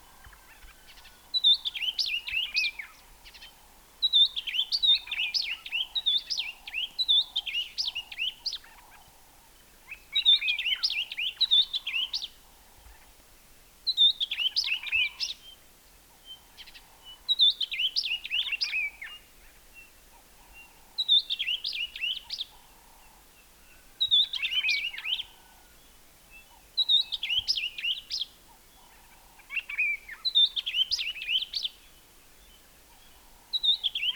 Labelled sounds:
White-browed Scrub Robin (Cercotrichas leucophrys)
- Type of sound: song